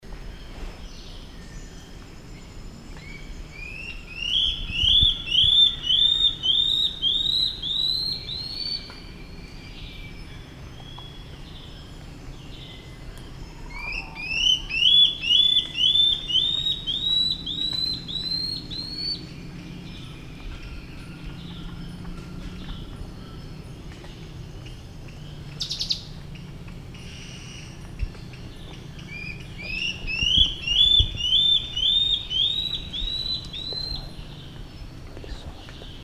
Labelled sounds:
Xingu Scale-backed Antbird (Willisornis vidua)
- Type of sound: song
- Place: Parauapebas, Para, Brazil
- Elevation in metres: 650
- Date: 2012-04-10 08:30